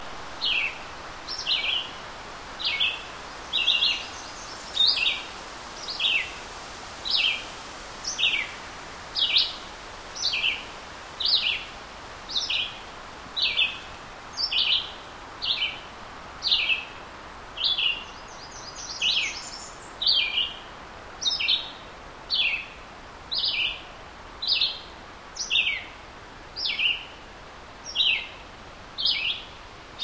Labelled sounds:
Red-eyed Vireo (Vireo olivaceus)
- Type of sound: song
- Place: French Mountain, Rome, Kennebec County, Maine, United States
- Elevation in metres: 220
- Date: 2015-06-13 11:45
- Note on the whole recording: Recorded in a mixed forest with northern hardwoods and scattered eastern hemlock and eastern white pine. Equipment: Olympus LS-10 and a Sennheiser MKE-400 microphone. Modifications to the file: cropped